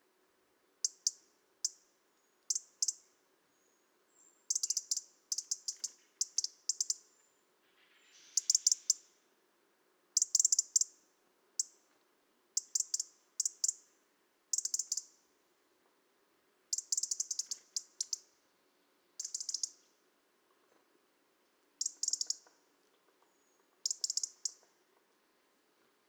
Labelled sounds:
European Robin (Erithacus rubecula)
- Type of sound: alarm call